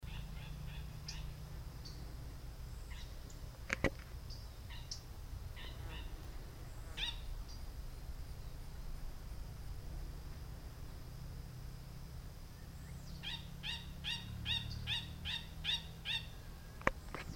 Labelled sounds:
Spot-breasted Oriole (Icterus pectoralis)
- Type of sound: call
- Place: Carretera hacia Aldea Villa Real, Francisco Morazán, Honduras
- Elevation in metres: 1100
- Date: 2015-11-21 16:30